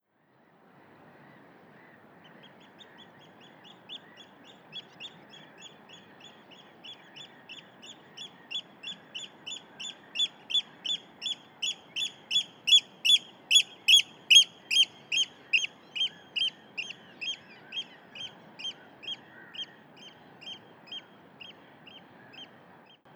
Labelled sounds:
Eurasian Oystercatcher (Haematopus ostralegus)
- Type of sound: flight call
- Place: Lövöbådan, Västerbottens län, Sweden
- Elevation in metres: 0
- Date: 2019-04-26 07:30